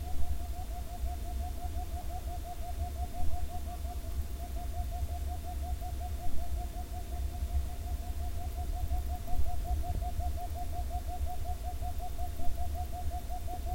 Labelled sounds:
Boreal Owl (Aegolius funereus)
- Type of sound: subsong